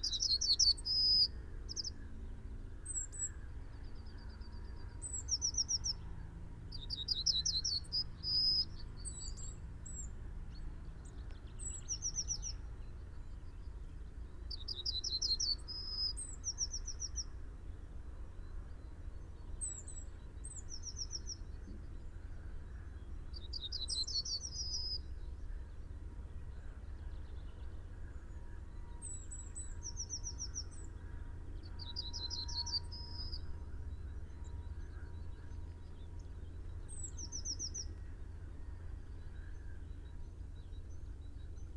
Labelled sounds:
Yellowhammer (Emberiza citrinella)
- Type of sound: song